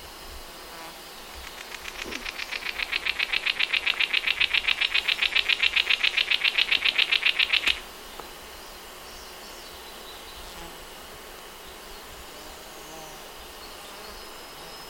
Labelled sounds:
Brown Bush Warbler (Locustella luteoventris)
- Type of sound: song